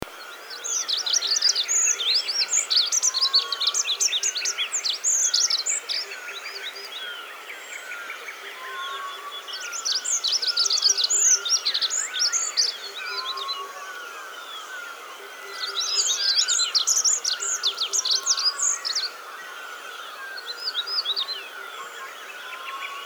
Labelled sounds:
Olive-backed Pipit (Anthus hodgsoni)
- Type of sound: song
- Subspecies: hodgsoni
- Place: Eaglenest Wildlife Sanctuary, Arunachal Pradesh, India
- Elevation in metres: 2200
- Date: 2013-05-01 07:08
- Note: Singing from a treetop near Lama camp. Same bird as XC201070